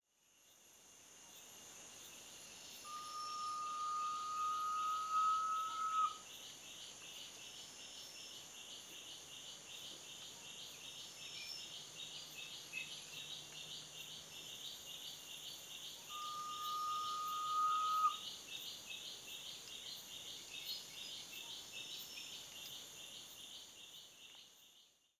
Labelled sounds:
Black-crowned Pitta (Erythropitta ussheri)
- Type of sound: call, song
- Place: Beluran District (near Beluran), Bahagian Sandakan, Sabah, Malaysia
- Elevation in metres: 700
- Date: 2022-12-24 16:30